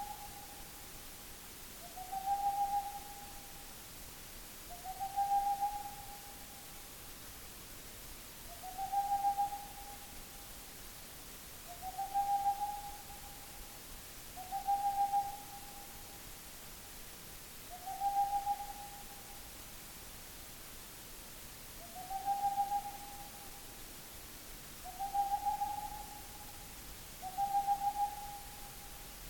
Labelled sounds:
Boreal Owl (Aegolius funereus)
- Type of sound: song